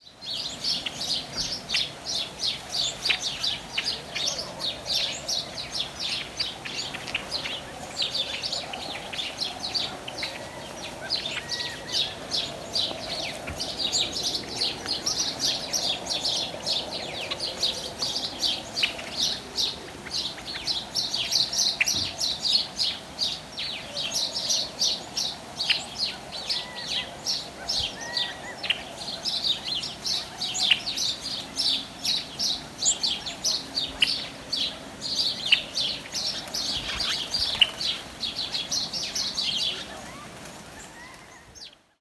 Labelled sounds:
House Sparrow (Passer domesticus)
- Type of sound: call
- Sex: female, male
- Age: adult
- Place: Bosque del Apache NWR, Socorro Co., NM. Visitors Center, United States
- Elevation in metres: 1400
- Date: 2021-01-14 10:05
- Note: natural vocalizations of a large group in several bushes